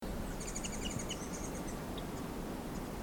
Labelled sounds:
Chiribiquete Emerald (Chlorostilbon olivaresi)
- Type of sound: call
- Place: Tepui, Puerto Santander, Amazonas, Colombia
- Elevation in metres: 300
- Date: 2019-08-18 11:20